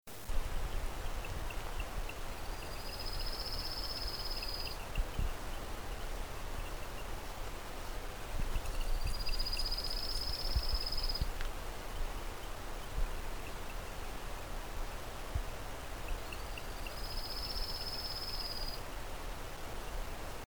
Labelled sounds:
Eye-ringed Thistletail (Asthenes palpebralis)
- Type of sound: song
- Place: Satipo road, Junin, Peru
- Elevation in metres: 3400
- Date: 2003-06-20 7:00